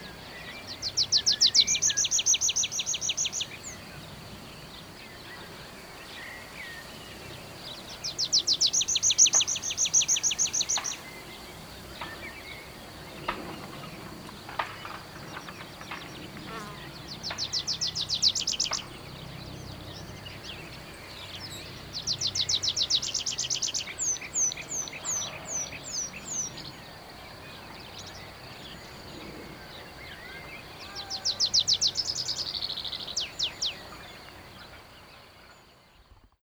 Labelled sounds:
Tree Pipit (Anthus trivialis)
- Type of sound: song